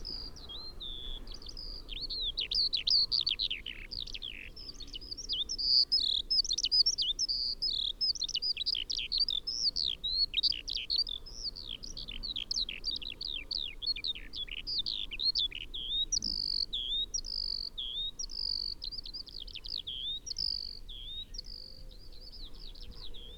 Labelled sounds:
Eurasian Skylark (Alauda arvensis)
- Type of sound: song
- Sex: male
- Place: Ryedale District (near Helperthorpe), North Yorkshire, England, United Kingdom
- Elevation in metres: 80
- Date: 2014-04-26 06:40